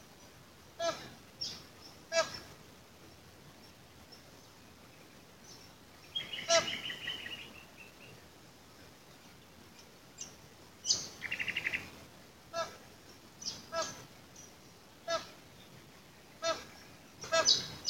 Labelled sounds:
Magpie Goose (Anseranas semipalmata)
- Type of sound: call
- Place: Southedge, Mareeba Shire, Queensland, Australia
- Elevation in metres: 380
- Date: 2020-03-04 10:00
- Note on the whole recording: A noisy bit was cut out at 17 seconds. The bird was calling from a tree